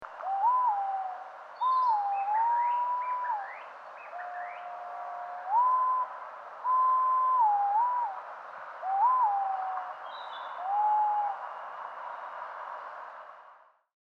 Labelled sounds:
White-bellied Green Pigeon (Treron sieboldii)
- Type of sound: song
- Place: Mount Fuji east side, Japan
- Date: 2015-05-20 12:00